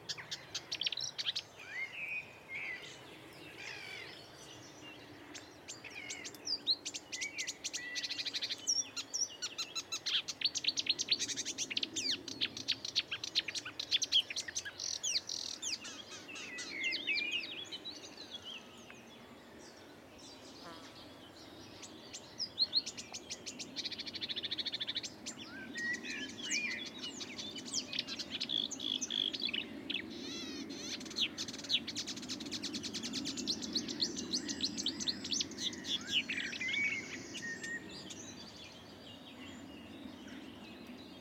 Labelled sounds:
Marsh Warbler (Acrocephalus palustris)
- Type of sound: song